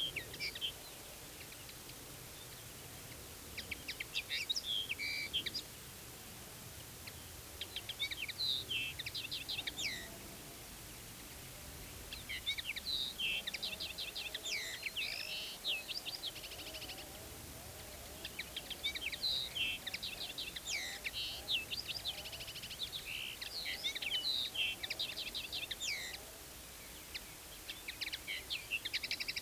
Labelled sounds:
Common Linnet (Linaria cannabina)
- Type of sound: song